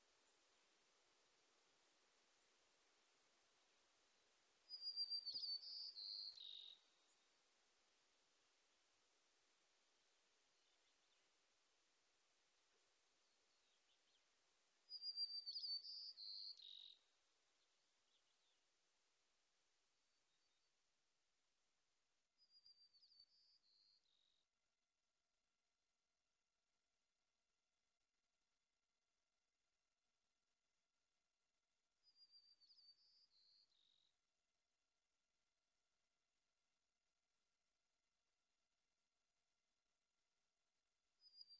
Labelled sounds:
White-crowned Sparrow (Zonotrichia leucophrys)
- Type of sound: song